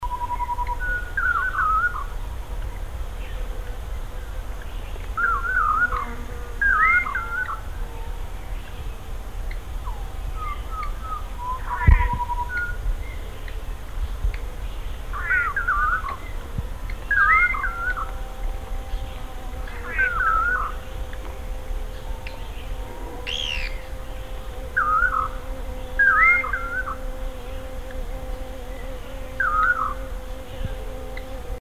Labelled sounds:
Lance-tailed Manakin (Chiroxiphia lanceolata)
- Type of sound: song
- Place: Reserva Los Besotes_Vereda Los Besotes (Cerro Los Besotes), municipio Valledupar, Cesar, Colombia
- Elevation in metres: 360
- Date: 2001-05-22 10:19